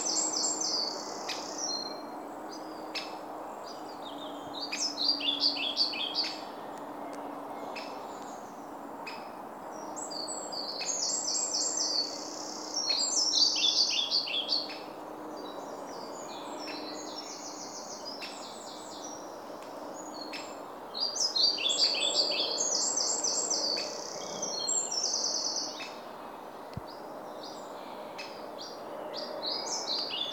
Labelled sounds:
European Pied Flycatcher (Ficedula hypoleuca)